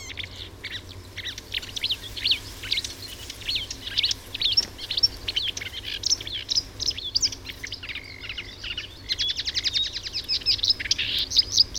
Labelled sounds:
Marsh Warbler (Acrocephalus palustris)
- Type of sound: song
- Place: Munkahusviken, Karlshamn, Blekinge län, Sweden
- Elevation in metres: 0
- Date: 2023-06-08 12:35